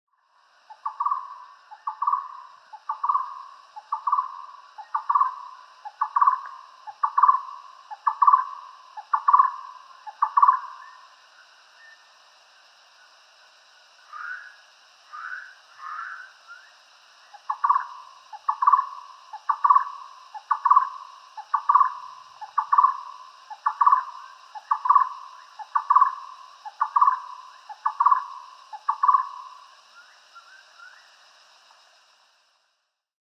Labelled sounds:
Black-browed Barbet (Psilopogon oorti)
- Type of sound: song
- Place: Old road area. Fraser's Hill (Bukit Fraser), Pahang, Malaysia
- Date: 2014-05-26 17:00